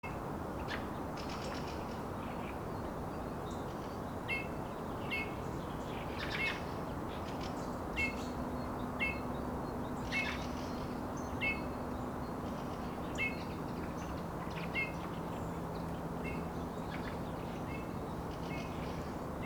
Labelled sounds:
Eurasian Bullfinch (Pyrrhula pyrrhula)
- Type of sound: call
- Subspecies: pyrrhula
- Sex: male
- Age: adult
- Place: Viktoriya, gorod Cheboksary, Chuvashia, Russian Federation
- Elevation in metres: 120
- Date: 2023-03-23 10:00